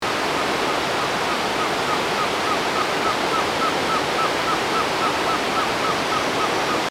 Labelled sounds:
Surucua Trogon (Trogon surrucura)
- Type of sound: song
- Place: (Cachoeira) Alto Laurentino - Laurentino - Santa Catarina, Brazil
- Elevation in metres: 650
- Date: 2008-10-11 15:00